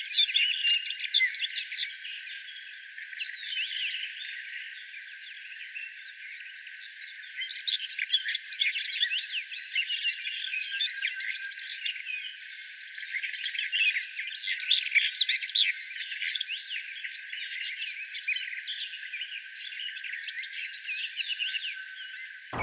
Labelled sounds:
Common Whitethroat (Curruca communis)
- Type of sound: song